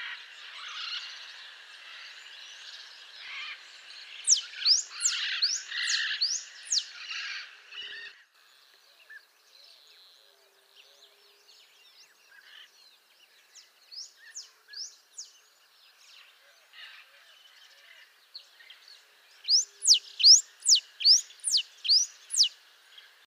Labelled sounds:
Blue-and-yellow Tanager (Rauenia bonariensis)
- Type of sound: song